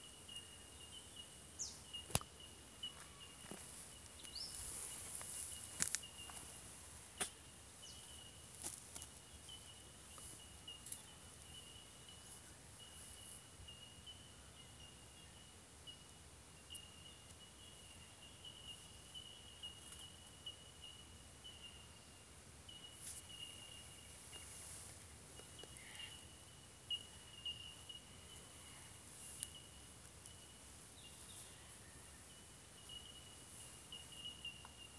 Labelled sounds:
Bell Miner (Manorina melanophrys)
- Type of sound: call